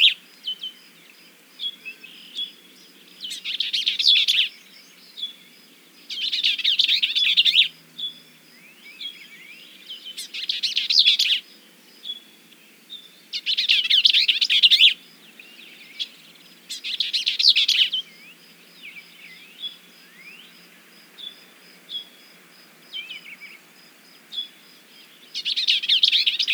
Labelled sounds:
Bell's Vireo (Vireo bellii)
- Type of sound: song